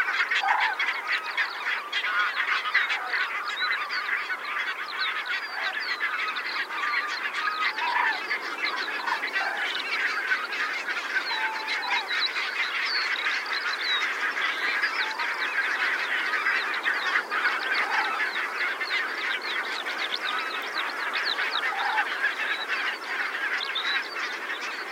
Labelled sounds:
Barnacle Goose (Branta leucopsis)